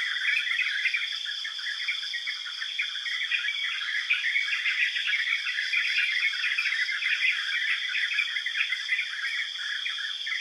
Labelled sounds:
Yellow-vented Bulbul (Pycnonotus goiavier)